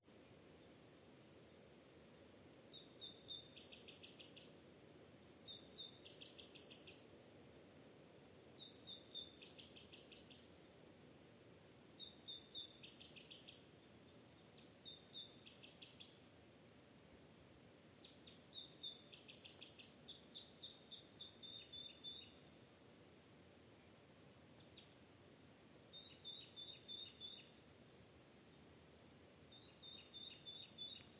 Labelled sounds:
Red Crossbill (Loxia curvirostra)
- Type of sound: song
- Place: Casali del Manco, Province of Cosenza, Calabria, Italy
- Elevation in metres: 1400
- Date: 2024-01-03 11:25